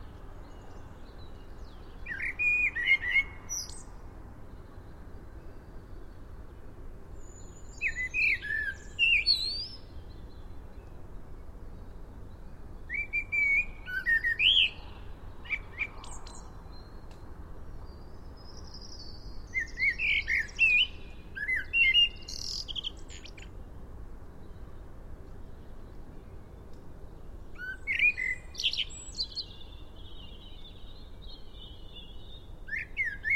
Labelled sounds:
Common Blackbird (Turdus merula)
- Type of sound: song